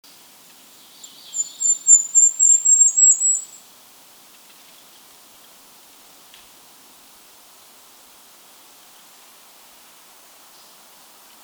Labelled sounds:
Golden-crowned Kinglet (Regulus satrapa)
- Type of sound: song
- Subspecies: apache
- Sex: male
- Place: Yosemite NP--Glacier Point Four Mile Trail, Mariposa County, California, United States
- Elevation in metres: 2200
- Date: 2015-05-21 10:48